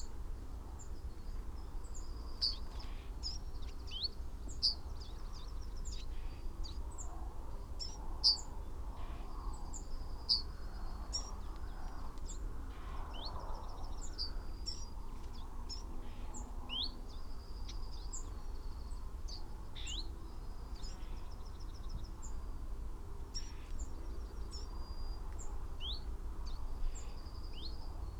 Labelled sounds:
Common Chiffchaff (Phylloscopus collybita)